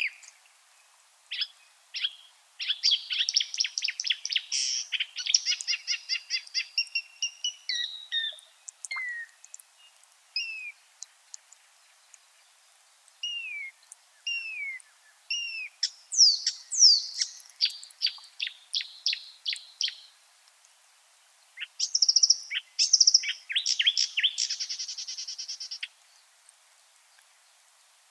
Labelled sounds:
Marsh Warbler (Acrocephalus palustris)
- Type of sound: song